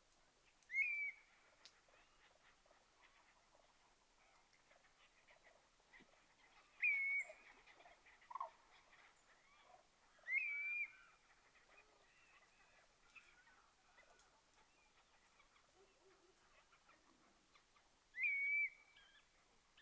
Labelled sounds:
Eurasian Curlew (Numenius arquata)
- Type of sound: call
- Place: Akcja Siemianowka Bird Ringing Station (near Siemianowka), Podlaskie Voivodeship, Poland
- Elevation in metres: 150
- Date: 2020-10-04 23:30